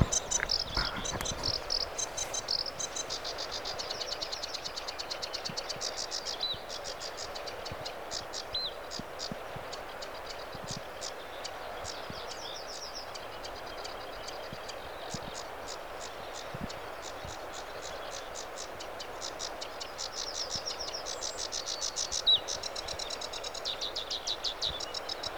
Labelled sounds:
Sedge Warbler (Acrocephalus schoenobaenus)
- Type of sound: song